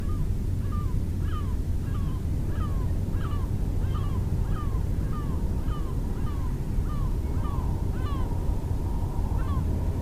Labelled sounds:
European Herring Gull (Larus argentatus)
- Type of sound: call
- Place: 's-Gravenzande, Westland, Zuid-Holland, Netherlands
- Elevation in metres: 0
- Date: 2021-06-14 04:14